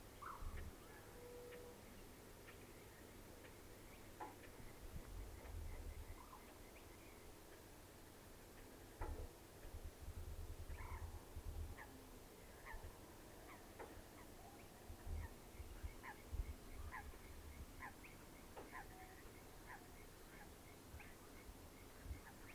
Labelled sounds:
Spotted Crake (Porzana porzana)
- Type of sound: song
- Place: Arrondissement d'Abbeville (near Port-le-Grand), Somme, Hauts-de-France, France
- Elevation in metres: 0
- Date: 2021-04-30 00:46